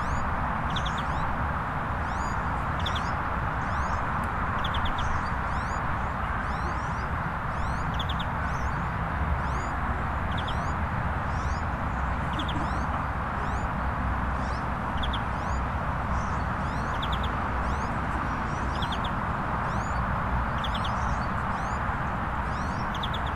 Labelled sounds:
European Serin (Serinus serinus)
- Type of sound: call